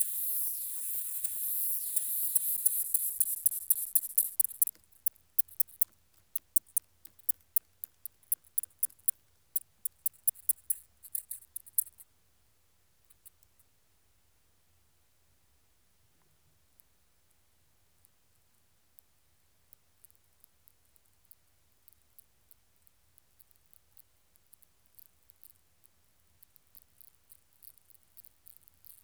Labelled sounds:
Stripe-winged Grasshopper (Stenobothrus lineatus)
- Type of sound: courtship song